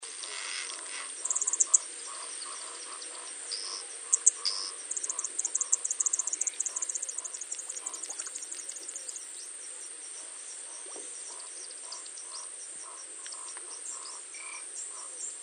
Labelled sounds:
White-winged Widowbird (Euplectes albonotatus)
- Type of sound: song
- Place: Nylsvley Nature Reserve, Limpopo, South Africa
- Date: 2013-02-02 17:00